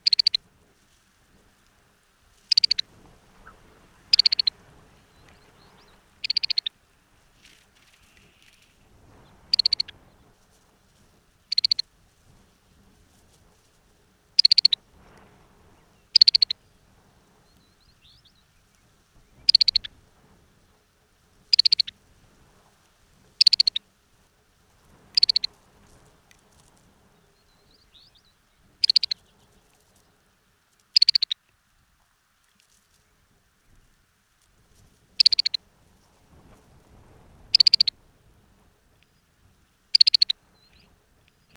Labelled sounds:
Smith's Longspur (Calcarius pictus)
- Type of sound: call